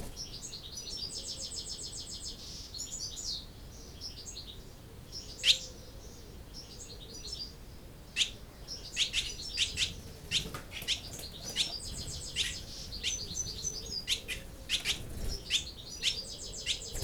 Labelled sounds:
Barn Swallow (Hirundo rustica)
- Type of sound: call